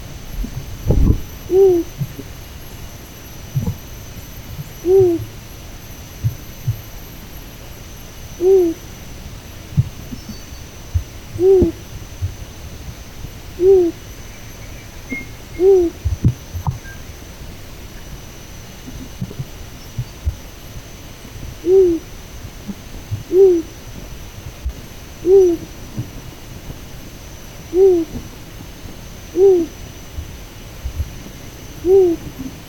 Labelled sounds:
Black-chinned Fruit Dove (Ptilinopus leclancheri)
- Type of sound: song
- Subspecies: leclancheri
- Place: Cinchona Research Station, Lantapan, Bukidnon, Northern Mindanao, Philippines
- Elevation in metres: 1200
- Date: 2016-08-14 16:30
- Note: Assuming this species (plenty of Yellow-breasted Fruit Doves also present but has louder, lower pitched call)